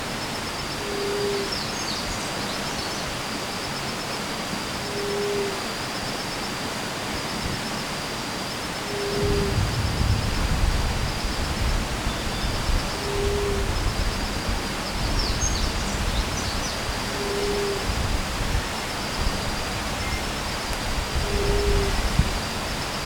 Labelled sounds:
Ruddy Quail-Dove (Geotrygon montana)
- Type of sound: call, song
- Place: Brotas, Brotas, São Paulo, Brazil
- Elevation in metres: 650
- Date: 2019-12-24 17:30